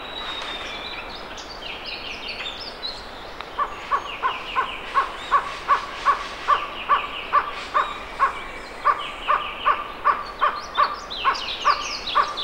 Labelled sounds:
Slaty-tailed Trogon (Trogon massena)
- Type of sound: song
- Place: Bonampak, Chiapas, Mexico
- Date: 2003-04-10 10:45
- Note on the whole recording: ID certainty 100%. (Archiv. tape 165 side A track 17 seq. B)